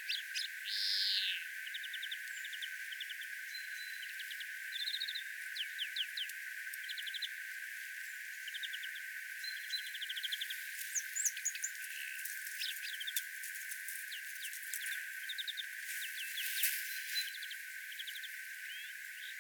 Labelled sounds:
European Greenfinch (Chloris chloris)
- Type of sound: song